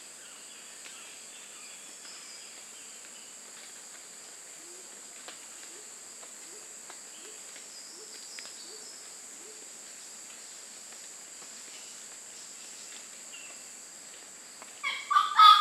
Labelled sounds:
Orange-footed Scrubfowl (Megapodius reinwardt)
- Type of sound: song